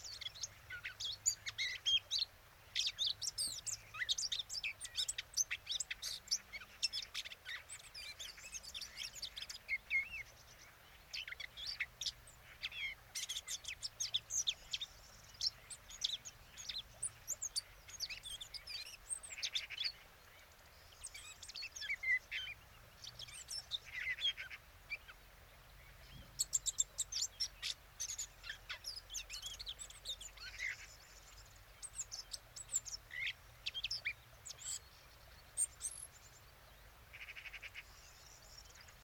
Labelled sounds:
Eurasian Blackcap (Sylvia atricapilla)
- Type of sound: song